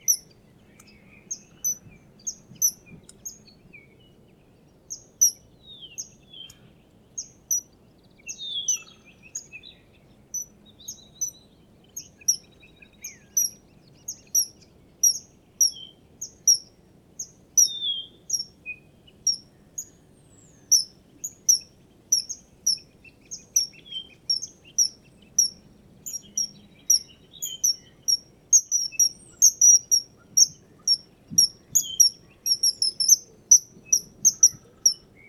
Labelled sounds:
Common Kingfisher (Alcedo atthis)